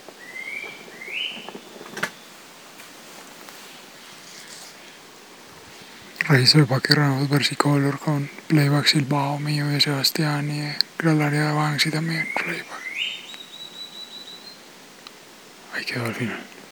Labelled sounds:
Barred Becard (Pachyramphus versicolor)
- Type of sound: song